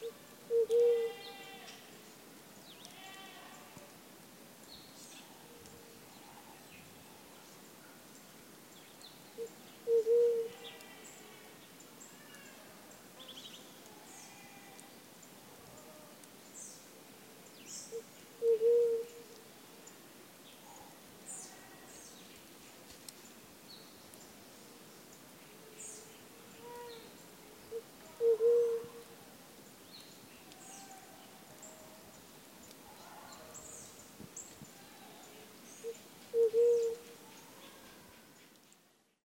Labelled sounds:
White-tipped Dove (Leptotila verreauxi)
- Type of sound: song